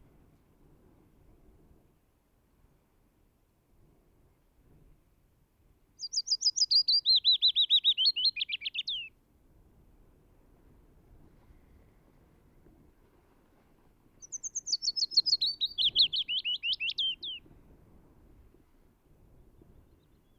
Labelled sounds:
Willow Warbler (Phylloscopus trochilus)
- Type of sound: song